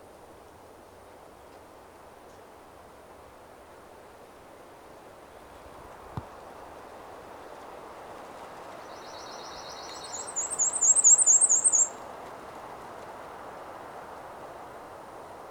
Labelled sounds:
Black-and-white Warbler (Mniotilta varia)
- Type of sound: song